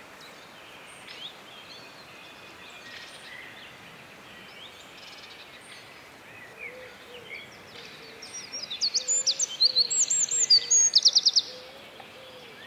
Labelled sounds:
Eurasian Wren (Troglodytes troglodytes)
- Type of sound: song